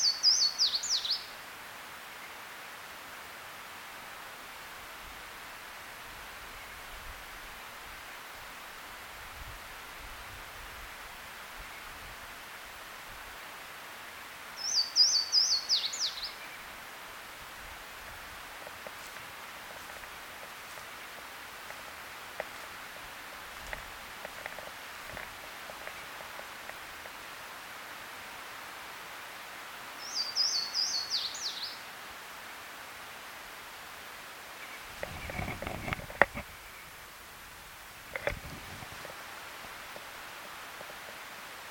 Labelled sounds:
Louisiana Waterthrush (Parkesia motacilla)
- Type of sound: song